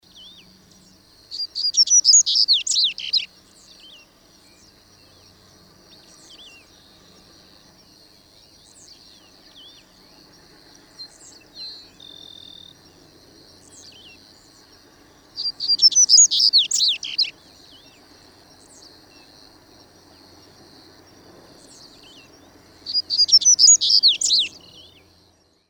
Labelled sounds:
Double-collared Seedeater (Sporophila caerulescens)
- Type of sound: song
- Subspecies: caerulescens
- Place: Itirapina, SP, Brazil
- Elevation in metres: 750
- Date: 2002-12-20 06:02
- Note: Grassland with scattered bushes. Male on telephone line